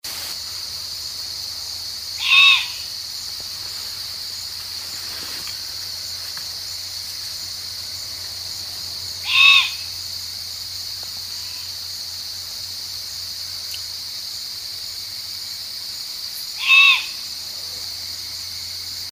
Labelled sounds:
Great Horned Owl (Bubo virginianus)
- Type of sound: call
- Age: juvenile
- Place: Jefferson (near Saint Charles), Warren County, Iowa, United States
- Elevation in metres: 300
- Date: 2016-08-21 02:00
- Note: Taken from tent, multiple birds calling, one in foreground and one in background, nearby one about 40ft from me on edge of forest and alfalfa field. Amplified and high pass filter with Audacity